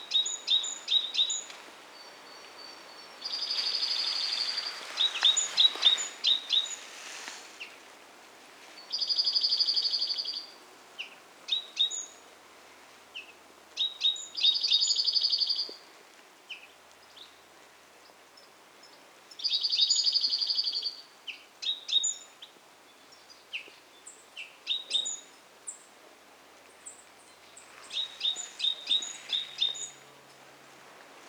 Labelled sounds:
Great Tit (Parus major)
- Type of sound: song